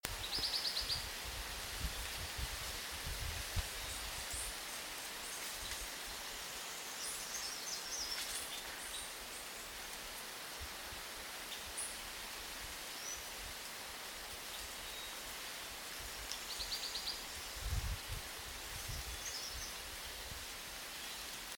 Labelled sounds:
Northern Tufted Flycatcher (Mitrephanes phaeocercus)
- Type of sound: song
- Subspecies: aurantiiventris
- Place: Selvatura, Monteverde, Provincia de Guanacaste, Costa Rica
- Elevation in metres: 1600
- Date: 2019-02-15 12:22